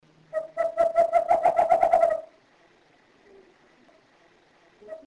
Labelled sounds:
Western Screech Owl (Megascops kennicottii)
- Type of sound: call
- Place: Catalina Foothills, Pima County, Arizona, United States
- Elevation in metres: 954
- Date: 2010-07-19
- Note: Single call. Second call was self-aborted